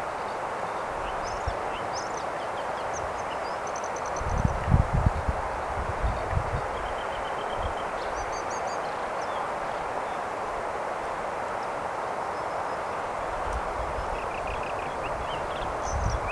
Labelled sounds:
Bluethroat (Luscinia svecica)
- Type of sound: song